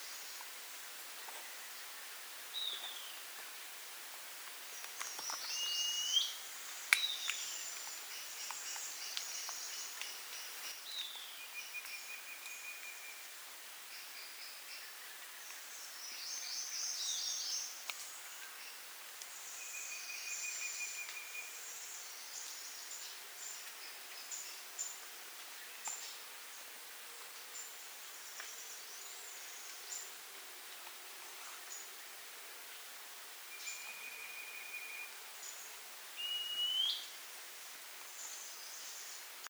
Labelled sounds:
Loja Tyrannulet (Zimmerius flavidifrons)
- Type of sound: call